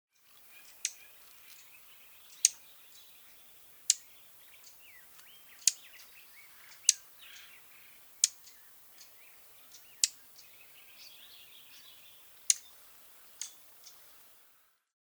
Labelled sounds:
Dark-eyed Junco (Junco hyemalis)
- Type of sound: call
- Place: Laguna Mountain Recreation Area, San Benito County, California, United States
- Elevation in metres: 900
- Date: 2022-04-05 07:35